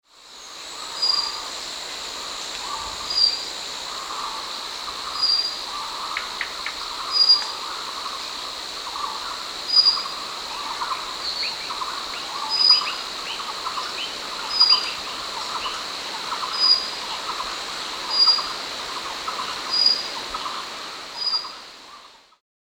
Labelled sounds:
White-tailed Robin (Myiomela leucura)
- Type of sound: call
- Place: Deo Nui San, Vietnam
- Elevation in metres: 1300